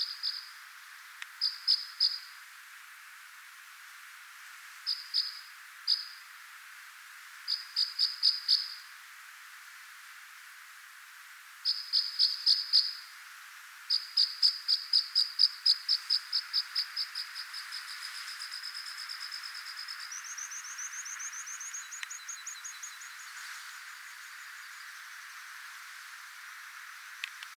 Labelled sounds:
European Rock Pipit (Anthus petrosus)
- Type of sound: song
- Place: Fort de la Conchée, France
- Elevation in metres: 0
- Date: 2023-04-28 11:00